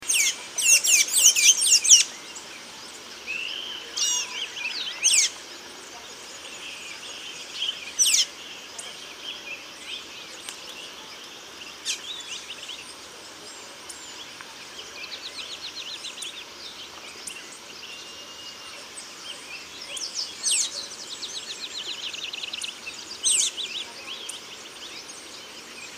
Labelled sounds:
Blue-grey Tanager (Thraupis episcopus)
- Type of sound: song
- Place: Ibagué, Tolima, Colombia
- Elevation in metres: 1200
- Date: 2016-09-16 08:30